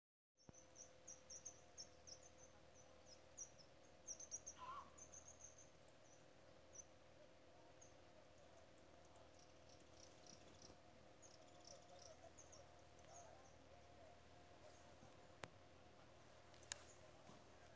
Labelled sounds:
Thorn-tailed Rayadito (Aphrastura spinicauda)
- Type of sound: song
- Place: Las Lajas, Picunches, Neuquén, Argentina
- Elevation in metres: 700
- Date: 2018-03-06 11:00
- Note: Estancia La Porteña, en inmediaciones de camino